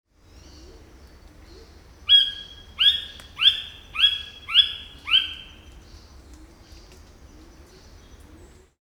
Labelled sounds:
Yellow-spotted Honeyeater (Meliphaga notata)
- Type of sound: song
- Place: Mona Mona, Mareeba Shire, Queensland, Australia
- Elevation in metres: 460
- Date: 2023-02-10 08:00